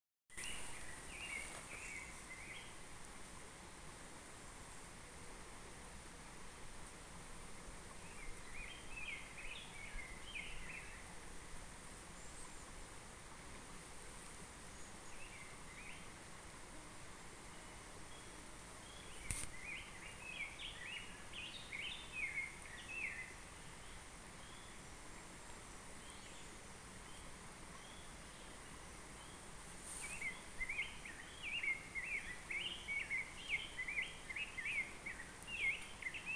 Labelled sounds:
Rose-breasted Grosbeak (Pheucticus ludovicianus)
- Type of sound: song
- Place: Les Laurentides (near Sainte-Agathe-des-Monts), Laurentides, Québec, Canada
- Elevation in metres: 420
- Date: 2023-06-14 10:30
- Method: in the hand